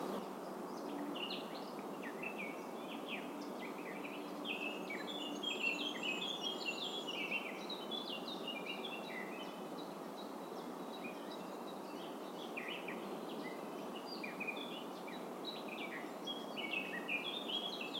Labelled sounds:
Eurasian Blackcap (Sylvia atricapilla)
- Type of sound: song
- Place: Augsburg, Augsburger Stadtwald, Haunstetter Geräumt -dohei, Germany
- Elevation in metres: 500
- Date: 2016-06-21 11:30
- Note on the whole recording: in mixed forest -- sound was trapped -- European Robin: juvenile,'tseep calls'